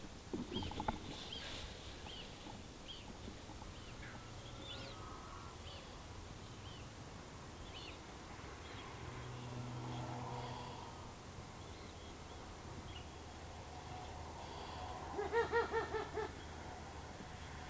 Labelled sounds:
Eurasian Eagle-Owl (Bubo bubo)